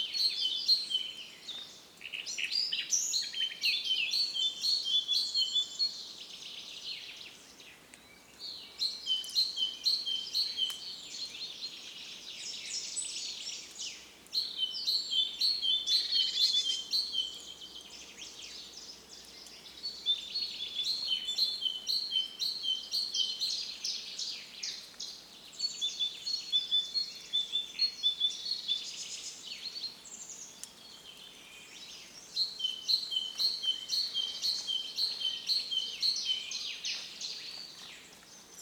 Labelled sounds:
Great Tit (Parus major)
- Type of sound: song